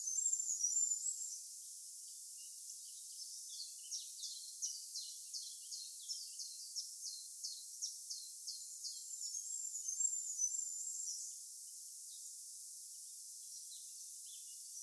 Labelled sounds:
Goldcrest (Regulus regulus)
- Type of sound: song